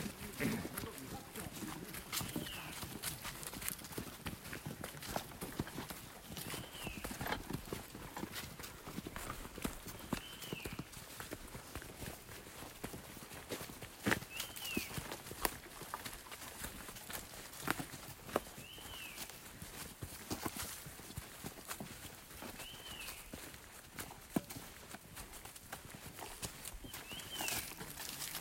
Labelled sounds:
Puff-throated Babbler (Pellorneum ruficeps)
- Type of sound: song
- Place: Tambon Pa Miang, Amphoe Doi Saket, Chang Wat Chiang Mai, Thailand
- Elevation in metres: 460
- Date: 2018-12-06 13:00